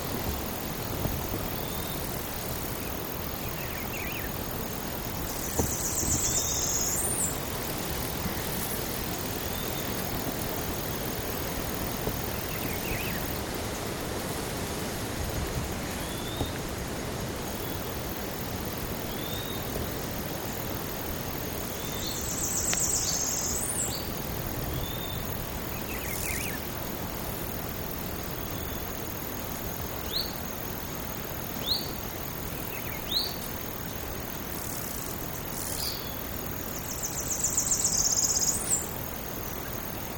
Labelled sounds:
Tropical Parula (Setophaga pitiayumi)
- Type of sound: song